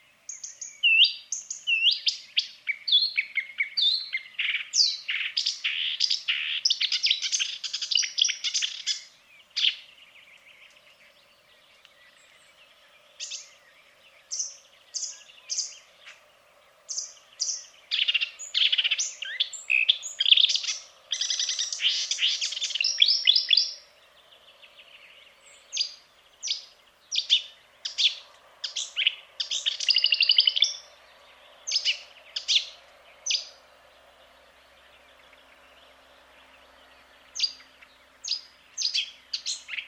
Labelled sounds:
Marsh Warbler (Acrocephalus palustris)
- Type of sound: song